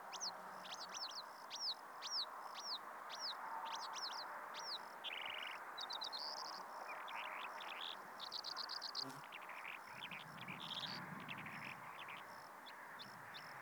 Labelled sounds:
Calandra Lark (Melanocorypha calandra)
- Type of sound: song